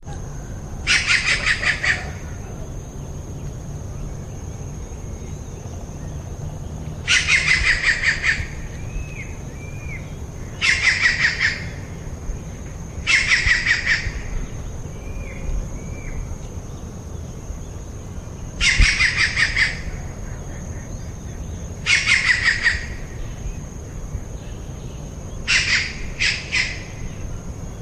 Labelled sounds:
Brown-winged Kingfisher (Pelargopsis amauroptera)
- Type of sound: call
- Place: Krabi, Thailand
- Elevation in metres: 1
- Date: 2011-03-14